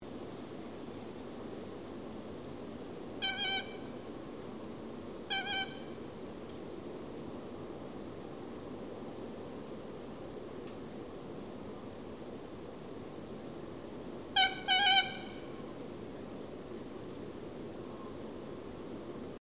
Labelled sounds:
Eurasian Coot (Fulica atra)
- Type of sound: call, flight call, nocturnal flight call
- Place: Driel, Overbetuwe, Gelderland, Netherlands
- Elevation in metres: 10
- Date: 2019-10-29 01:15